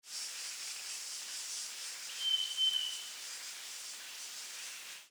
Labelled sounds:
Green Hylia (Hylia prasina)
- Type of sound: song
- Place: Kirimia, Semuliki National Park, Bundibugyo, Western Region, Uganda
- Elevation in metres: 700
- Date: 2015-03-07 14:24